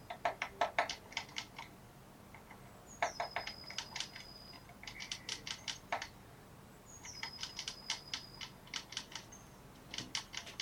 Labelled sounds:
Eurasian Blue Tit (Cyanistes caeruleus)
- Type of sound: Tapping